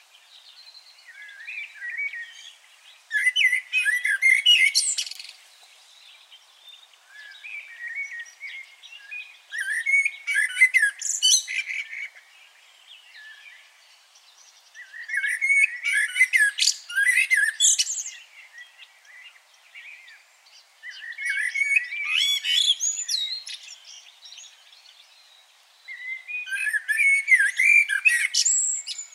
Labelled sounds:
Common Blackbird (Turdus merula)
- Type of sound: song